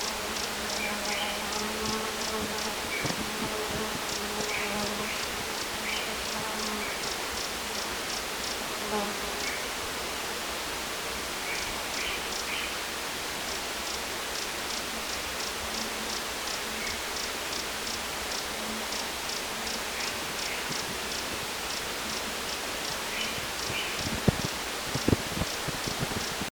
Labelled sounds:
Sapphire-spangled Emerald (Chionomesa lactea)
- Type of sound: call